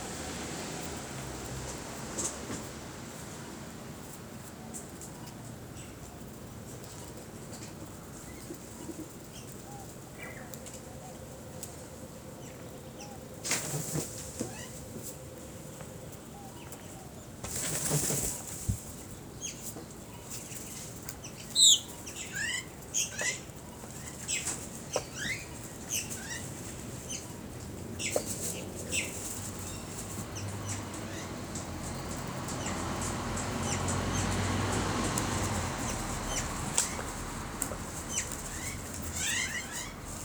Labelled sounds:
Common Myna (Acridotheres tristis)
- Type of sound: song